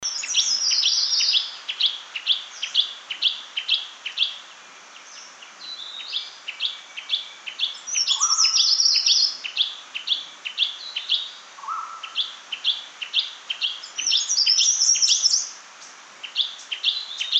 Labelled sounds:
Clicking Shrike-babbler (Pteruthius intermedius)
- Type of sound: song
- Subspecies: intermedius
- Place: east of Ho Tuyen Lam Lake, Dalat Plateau, Lam Ha District, Lâm Đồng, Vietnam
- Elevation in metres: 1500
- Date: 2014-03-08 08:47
- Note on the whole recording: Same bird as XC201044